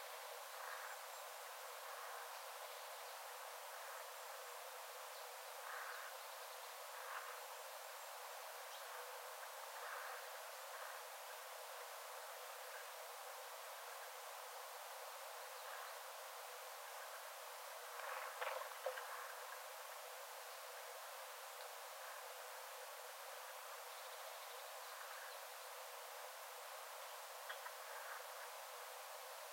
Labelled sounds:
Eurasian Jay (Garrulus glandarius)
- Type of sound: subsong